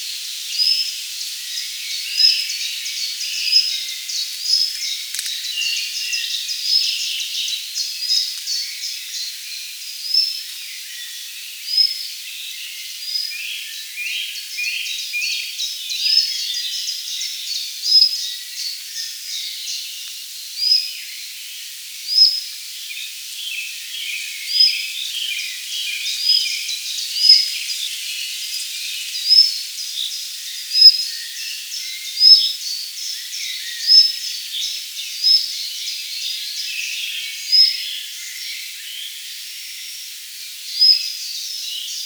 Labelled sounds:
Collared Flycatcher (Ficedula albicollis)
- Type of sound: alarm call